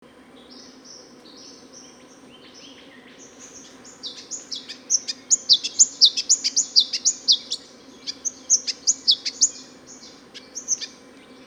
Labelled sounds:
Brown Gerygone (Gerygone mouki)
- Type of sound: call
- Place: East Barron, Queensland, Australia
- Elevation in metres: 700
- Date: 2011-11-03 15:00